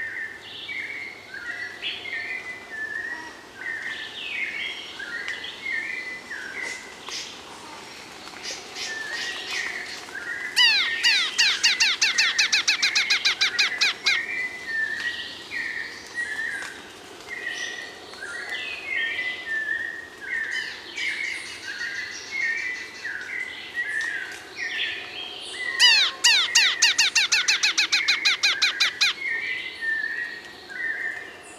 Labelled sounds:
Grey-hooded Flycatcher (Mionectes rufiventris)
- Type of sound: song